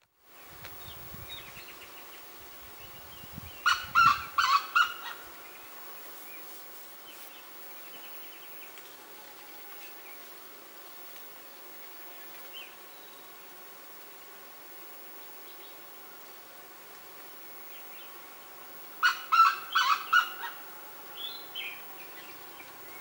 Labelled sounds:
Grey Junglefowl (Gallus sonneratii)
- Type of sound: call
- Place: Yekiv, Satara, Maharashtra, India
- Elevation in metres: 1200
- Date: 2014-05-12 07:30